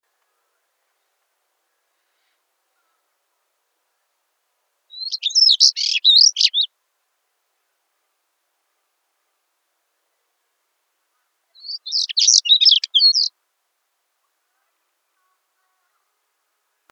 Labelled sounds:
African Stonechat (Saxicola torquatus)
- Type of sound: song
- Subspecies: stonei
- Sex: male
- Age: adult
- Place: City of Johannesburg Metropolitan Municipality (near Roodepoort), City of Johannesburg Metropolitan Municipality, Gauteng, South Africa
- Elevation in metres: 1500
- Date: 2020-06-12 14:30